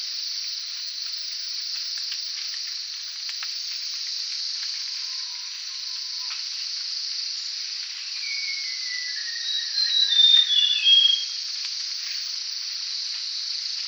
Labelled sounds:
Little Slaty Flycatcher (Ficedula basilanica)
- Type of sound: song